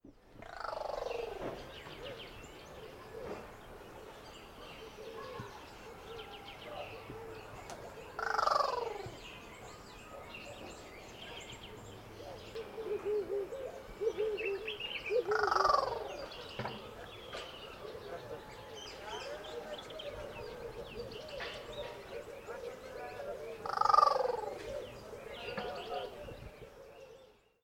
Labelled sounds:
Mourning Collared Dove (Streptopelia decipiens)
- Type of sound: call
- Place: Haile Resort, Lake Ziway, Ethiopia
- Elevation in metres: 1600
- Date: 2019-04-01 06:30
- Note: Two birds together in tall trees forming a dense hedge; one calling. Long pause between calls removed